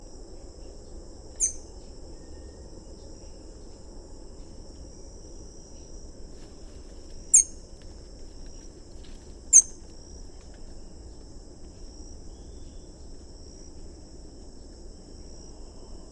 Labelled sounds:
Cinnamon-bellied Saltator (Saltator grandis)
- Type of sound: call
- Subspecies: grandis
- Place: Minatitlán, Minatitlán, Veracruz, Mexico
- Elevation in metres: 20
- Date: 2017-01-18 08:30
- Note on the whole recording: wildtronics mono amplified dr 05 id 95%